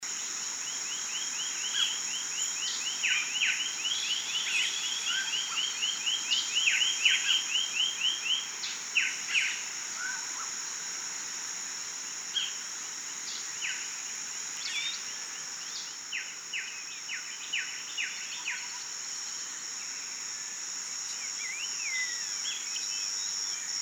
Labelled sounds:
Grey-chested Greenlet (Hylophilus semicinereus)
- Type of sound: song
- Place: Parque Nacional da Amazônia, Brazil
- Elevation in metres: 90
- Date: 2000-09-04 07:16